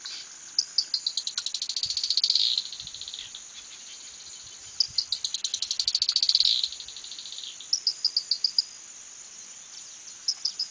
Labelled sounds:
Fork-tailed Flycatcher (Tyrannus savana)
- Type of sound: song
- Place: Campo Belo do Sul, Santa Catarina, Brazil
- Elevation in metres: 900
- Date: 2012-02-02 17:57